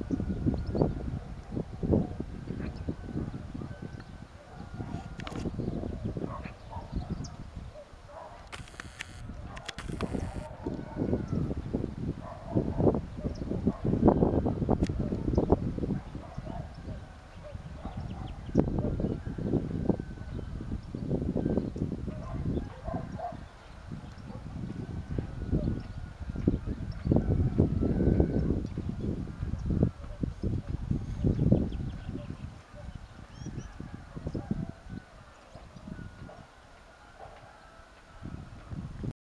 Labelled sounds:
European Goldfinch (Carduelis carduelis)
- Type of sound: song